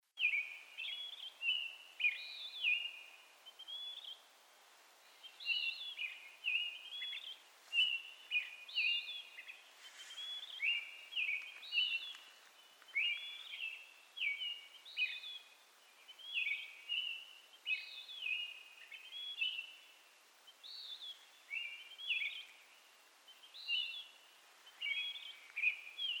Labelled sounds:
American Robin (Turdus migratorius)
- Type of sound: song
- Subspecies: propinquus
- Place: Santa Ana River Valley, San Bernardino Mountains, United States
- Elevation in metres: 2000
- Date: 2001-06-04 05:00
- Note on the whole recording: Souith Fork, SARV; not seen